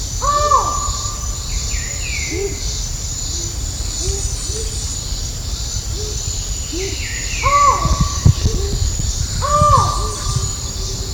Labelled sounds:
Collared Forest Falcon (Micrastur semitorquatus)
- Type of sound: dawn song